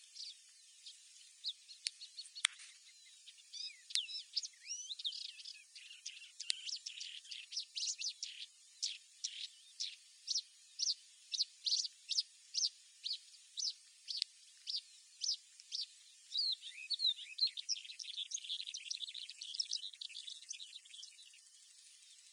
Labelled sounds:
Mediterranean Short-toed Lark (Alaudala rufescens)
- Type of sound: song
- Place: Ezor Be'er Sheva, Be'er Sheva, South District, Israel
- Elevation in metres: 260
- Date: 2020-02-18 07:00